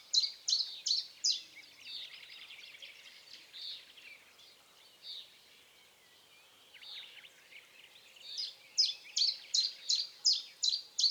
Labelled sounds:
Common Chiffchaff (Phylloscopus collybita)
- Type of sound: song